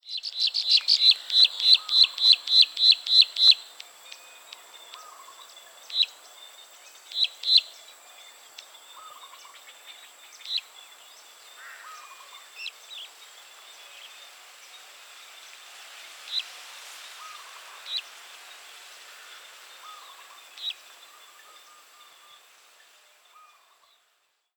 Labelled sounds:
Plain Prinia (Prinia inornata)
- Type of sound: song
- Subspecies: herberti
- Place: Thai Samakkhi Village, Amphoe Wang Nam Khiao, Chang Wat Nakhon Ratchasima, Thailand
- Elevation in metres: 440
- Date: 2020-08-09 16:03